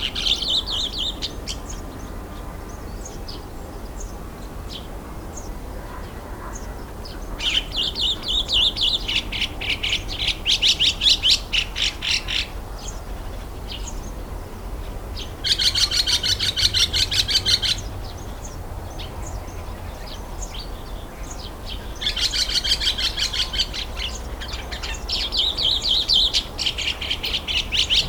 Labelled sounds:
Daurian Starling (Agropsar sturninus)